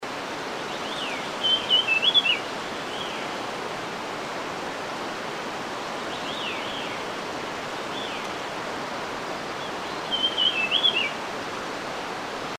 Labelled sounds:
Dusky Fulvetta (Schoeniparus brunneus)
- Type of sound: song
- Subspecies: brunneus
- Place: above Taroko, Taiwan
- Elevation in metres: 1300
- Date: 2009-04-19
- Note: ID kindly confirmed by Chie-Jen (Jerome) Ko